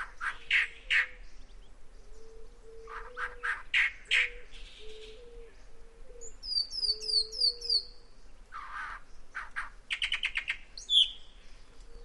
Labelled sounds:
Long-tailed Mockingbird (Mimus longicaudatus)
- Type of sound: song